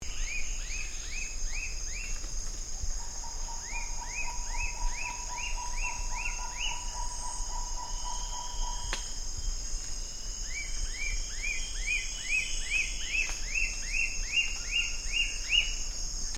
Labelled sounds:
Wing-banded Antbird (Myrmornis torquata)
- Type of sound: song
- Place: Shiripuno Amazon Lodge, Huaorani reserve, border of Orellana and Pastaza, Ecuador
- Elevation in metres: 210
- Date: 0000-07-25